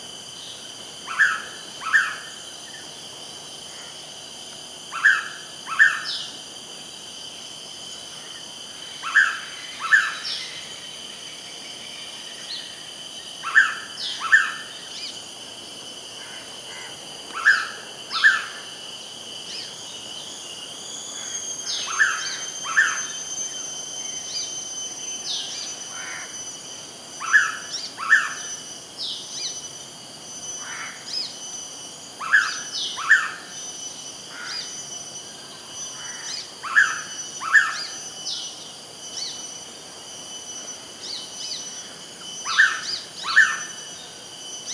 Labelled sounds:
Blue-winged Pitta (Pitta moluccensis)